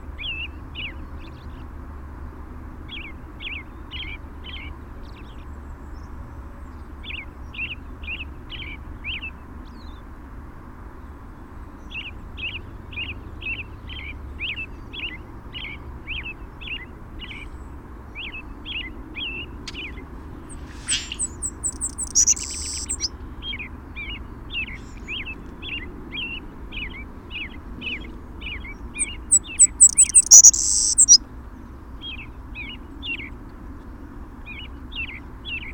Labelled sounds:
Savannah Sparrow (Passerculus sandwichensis)
- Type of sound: song